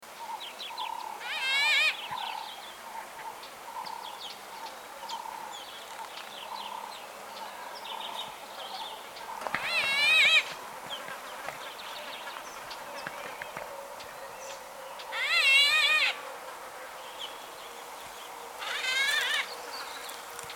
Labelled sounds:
Greater Blue-eared Starling (Lamprotornis chalybaeus)
- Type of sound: call
- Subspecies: sycobius
- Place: Asante Africa Camp, Kilosa, Mikumi NP edge, Morogoro Region, Tanzania
- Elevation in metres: 550
- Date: 2017-10-11 09:58